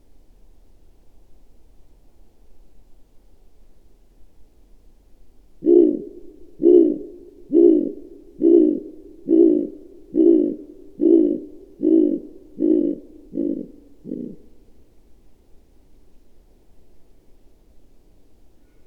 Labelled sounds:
Great Grey Owl (Strix nebulosa)
- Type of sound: song